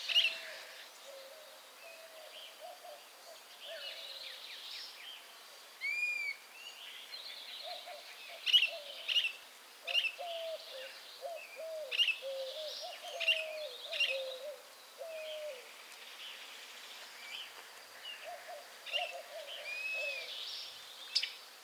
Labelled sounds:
Dusky-capped Flycatcher (Myiarchus tuberculifer)
- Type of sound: call